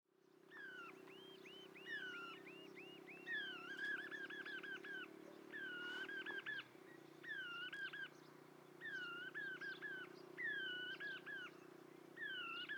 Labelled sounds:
Afghan Babbler (Argya huttoni)
- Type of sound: call
- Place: Geno protekted area, Iran
- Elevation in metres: 950
- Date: 2017-04-09 07:49